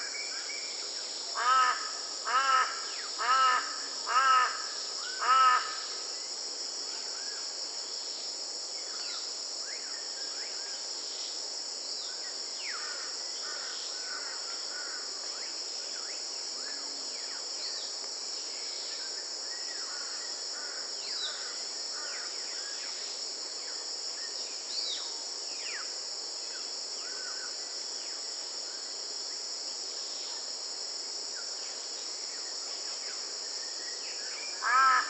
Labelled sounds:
Large-billed Crow (Corvus macrorhynchos)
- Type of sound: call